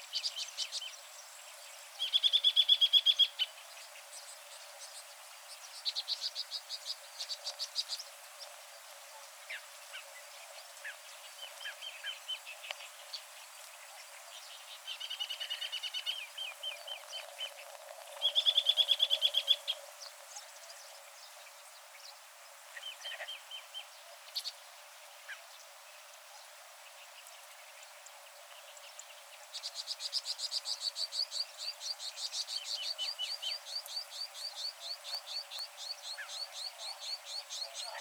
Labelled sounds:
Reed Parrotbill (Calamornis heudei)